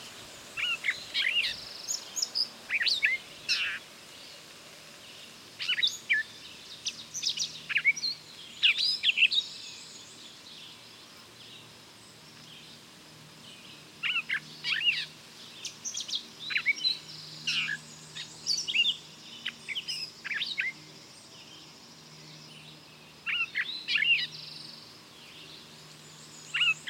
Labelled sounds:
Grey Catbird (Dumetella carolinensis)